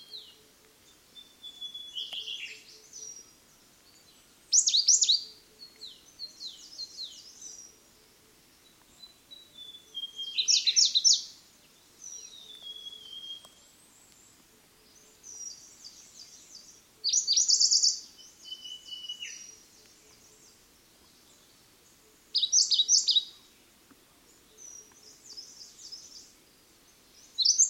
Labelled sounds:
Green-crowned Warbler (Phylloscopus burkii)
- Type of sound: song